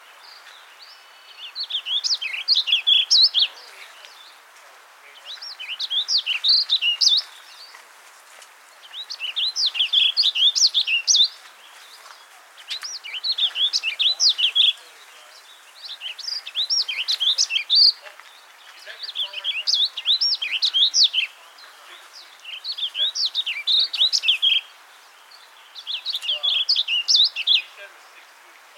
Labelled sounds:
Warbling Vireo (Vireo gilvus)
- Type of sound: song
- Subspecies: swainsoni
- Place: Telluride, San Miguel County, Colorado, United States
- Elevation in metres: 2700
- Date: 2018-06-09 15:45
- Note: A Warbling Vireo is really going at it. We think the bird was singing from the nest. Low-frequency noise (mostly water, also a bit of wind, road noise, and human conversation) removed from recording